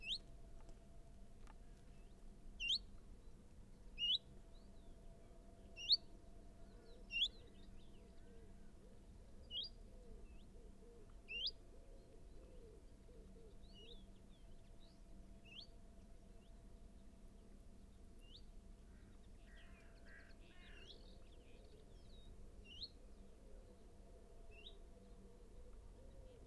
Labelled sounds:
Willow Warbler (Phylloscopus trochilus)
- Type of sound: call
- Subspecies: trochilus
- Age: adult
- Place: Ryedale District (near West Lutton), North Yorkshire, England, United Kingdom
- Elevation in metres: 100
- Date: 2020-08-03 06:21